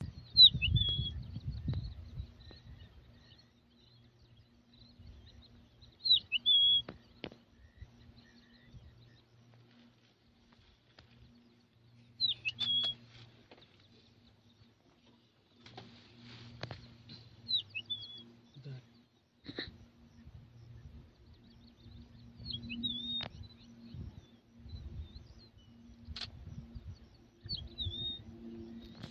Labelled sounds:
Rufous-naped Lark (Mirafra africana)
- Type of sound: song
- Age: adult
- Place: Ndutu, Tanzania
- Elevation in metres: 1600
- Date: 2022-12-10 9:49
- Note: singing on the ground